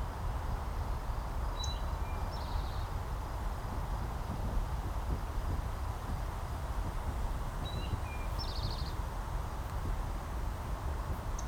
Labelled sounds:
Eastern Towhee (Pipilo erythrophthalmus)